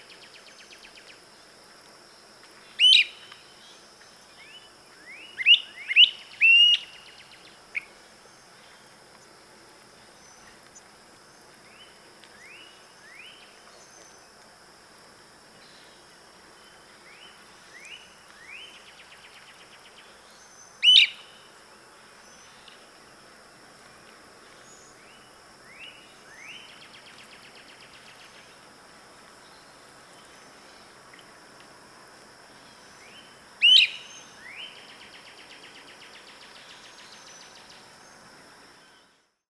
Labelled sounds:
Great Crested Flycatcher (Myiarchus crinitus)
- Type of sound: call